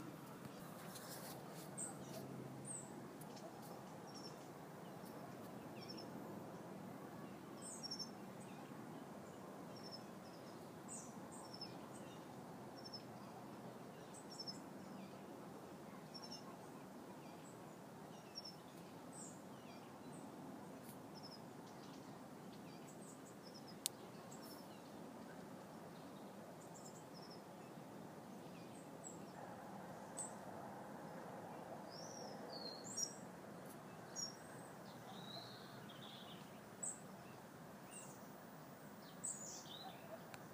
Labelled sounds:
Dunnock (Prunella modularis)
- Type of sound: call